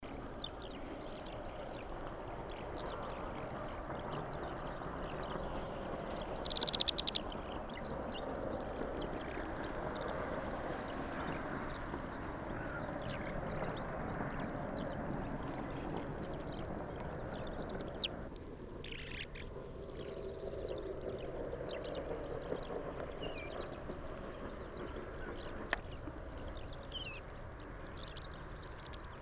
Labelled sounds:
Lapland Longspur (Calcarius lapponicus)
- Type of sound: flight call
- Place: Uppsala, Uppsala län, Sweden
- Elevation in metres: 20
- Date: 2017-09-21 09:15